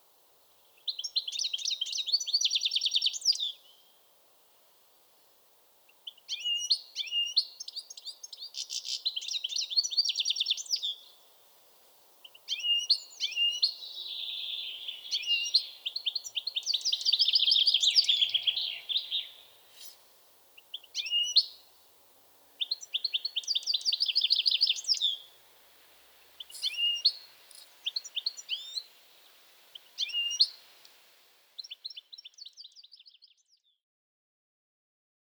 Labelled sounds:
European Goldfinch (Carduelis carduelis)
- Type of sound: song